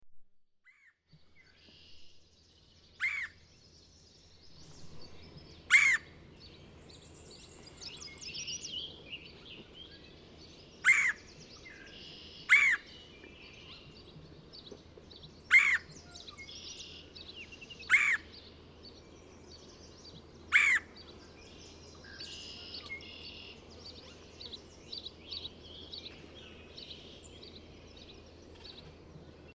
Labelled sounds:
Red-headed Woodpecker (Melanerpes erythrocephalus)
- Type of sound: call
- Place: Rondeau, ON, Canada
- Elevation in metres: 180
- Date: 2019-05-15 10:30